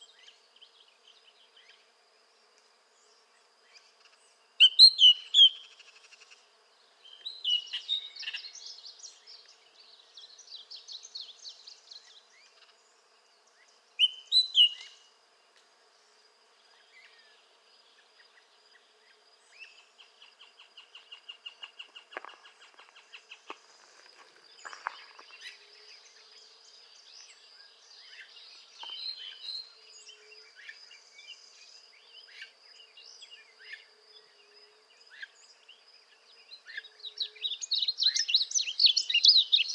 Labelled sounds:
Streak-backed Oriole (Icterus pustulatus)